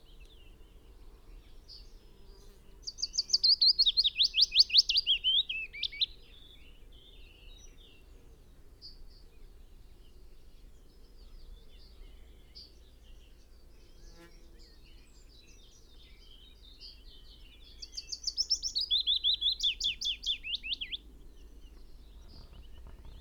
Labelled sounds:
Willow Warbler (Phylloscopus trochilus)